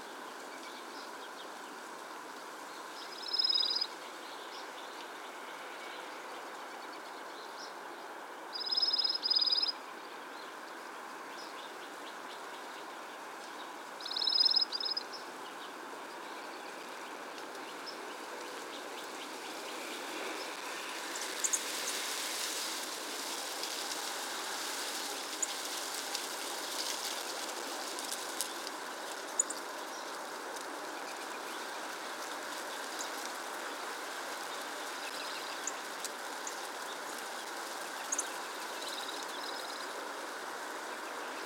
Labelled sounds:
Dark-eyed Junco (Junco hyemalis)
- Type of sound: song